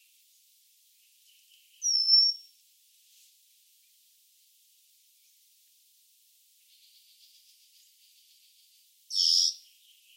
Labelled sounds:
White-crowned Forktail (Enicurus leschenaulti)
- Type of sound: call
- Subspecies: indicus
- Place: Mae Wong, Kumpangpet, Thailand
- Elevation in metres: 1300
- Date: 2015-02-14 08:00